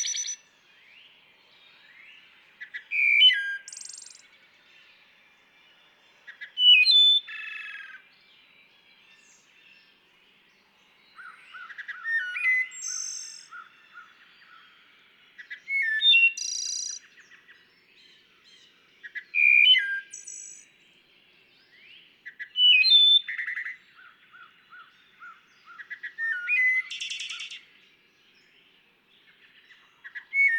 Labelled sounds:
Wood Thrush (Hylocichla mustelina)
- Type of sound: dawn song